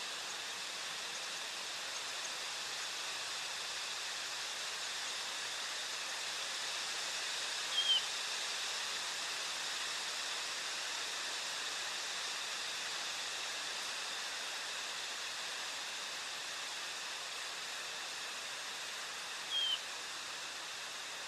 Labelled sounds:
Wood Warbler (Phylloscopus sibilatrix)
- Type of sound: call